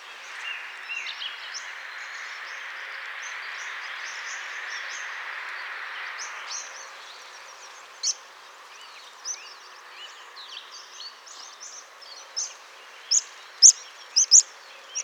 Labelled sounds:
Water Pipit (Anthus spinoletta)
- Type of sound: flight call